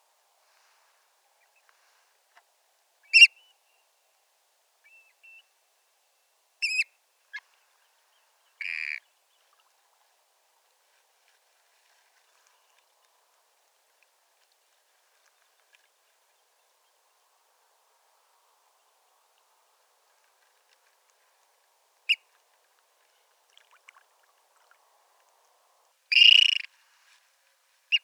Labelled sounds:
Clark's Grebe (Aechmophorus clarkii)
- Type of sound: call